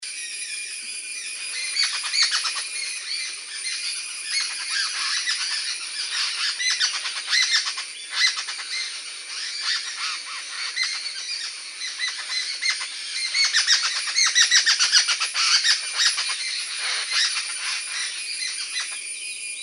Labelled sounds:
Jungle Babbler (Argya striata)
- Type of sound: call
- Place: Thattekad--The Hornbill Camp, Ernakulam County, Kerala, India
- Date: 2017-04-12 5:45